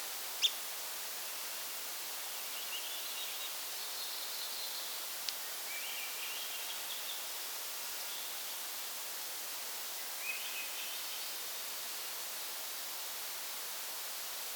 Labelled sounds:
Hammond's Flycatcher (Empidonax hammondii)
- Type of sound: call
- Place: Bear Springs, Wasco County, Oregon, United States
- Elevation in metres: 950
- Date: 2020-06-11 13:13